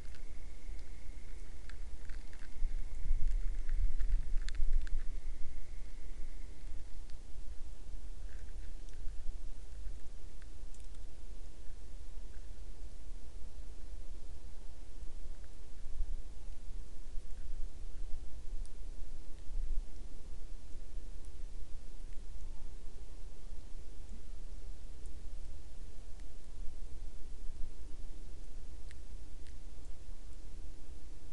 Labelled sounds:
Eurasian Woodcock (Scolopax rusticola)
- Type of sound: dawn song, nocturnal flight call
- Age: adult
- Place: Bishops Wood, near Chipnall, Shropshire/Staffordshire, England, United Kingdom
- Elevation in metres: 140
- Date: 2021-05-17 03:30